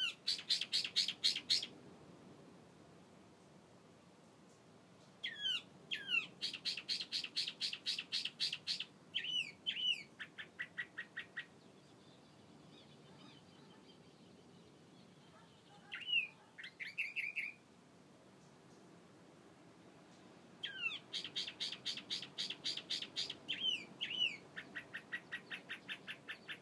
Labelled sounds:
Chalk-browed Mockingbird (Mimus saturninus)
- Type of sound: song